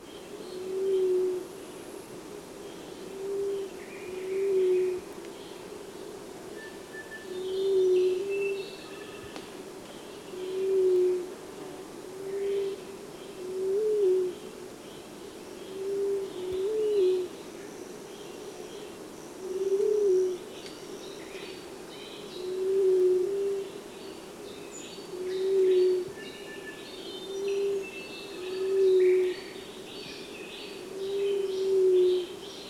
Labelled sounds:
White-faced Quail-Dove (Zentrygon albifacies)
- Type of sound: song
- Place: Valle Nacional road, Oaxaca, Mexico
- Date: 2003-04-16 16:15
- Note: ID certainty 80%. (Archiv. tape 168 side B track 29 seq. A)